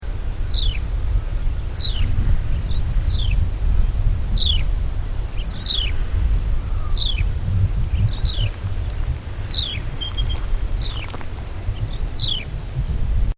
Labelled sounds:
Chirruping Wedgebill (Psophodes cristatus)
- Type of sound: song
- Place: Boolcoomatta, South Australia, Australia
- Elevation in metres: 200
- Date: 2015-07-15 07:30
- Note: Recorded near the campground. Recorded with Zoom H2N in .wav format; normalized, converted to mp3